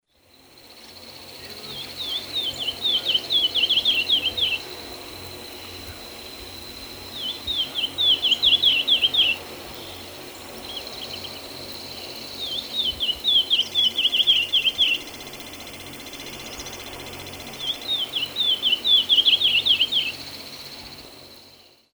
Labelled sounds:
Olive-crowned Yellowthroat (Geothlypis semiflava)
- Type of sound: song
- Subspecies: semiflava
- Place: El Oro: upper Buenaventura reserve, Ecuador
- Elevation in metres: 900
- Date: 1995-11-01